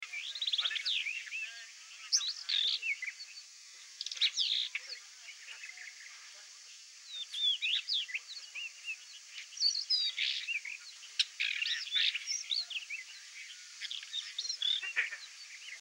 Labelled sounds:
Blue Rock Thrush (Monticola solitarius)
- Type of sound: song
- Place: Sinhagad Valley, Pune, Maharashtra, India
- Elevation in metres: 1200
- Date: 2017-11-25 11:20